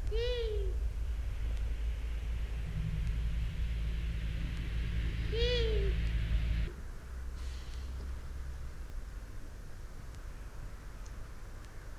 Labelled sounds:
Long-eared Owl (Asio otus)
- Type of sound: call